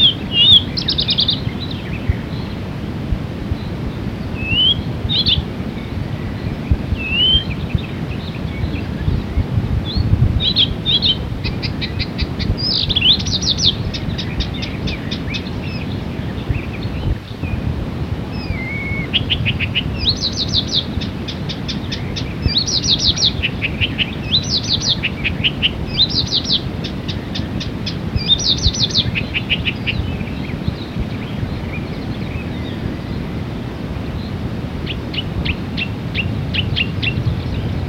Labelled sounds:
Blyth's Reed Warbler (Acrocephalus dumetorum)
- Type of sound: song